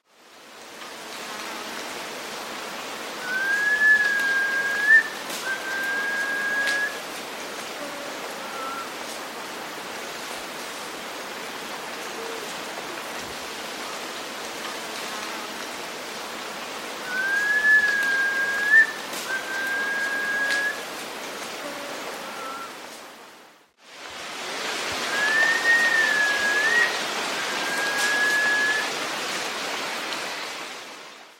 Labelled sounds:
Eastern Striolated Puffbird (Nystalus striolatus)
- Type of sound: song
- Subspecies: striolatus
- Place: Barra do Bugres, Barra do Bugres, Mato Grosso, Brazil
- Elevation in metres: 280
- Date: 2016-07-16 09:30